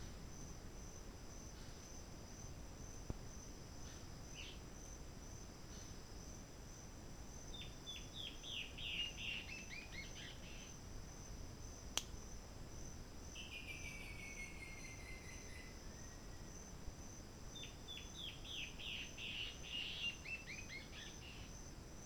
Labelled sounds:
Peruvian Warbling Antbird (Hypocnemis peruviana)
- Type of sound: song